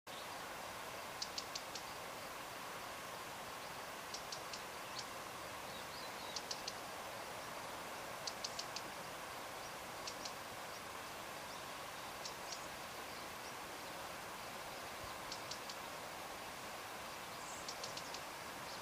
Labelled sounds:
Common Redstart (Phoenicurus phoenicurus)
- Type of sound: call
- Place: corredor del guadaíra, sevilla, andalucía, Spain
- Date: 2015-09-20
- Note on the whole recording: Migrante reponiendo fuerzas. El río Guadaira no es demasiado grande pero sin embargo es un importante corredor migratorio para los paseriformes migratorios. La vegetación que lo rodea es principalemtente de tarays, y más allá hay algunos eriales y cultivos de anuales, además de algunos restos de bosque de ribera